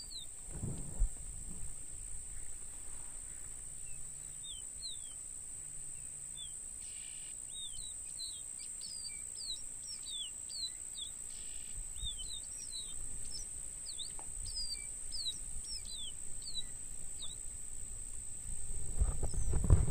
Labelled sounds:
Rufous-rumped Seedeater (Sporophila hypochroma)
- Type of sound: song
- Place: Estancia La Norma II, Alejandra, Santa Fe, Argentina
- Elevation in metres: 40
- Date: 2012-03-04
- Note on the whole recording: Response to PB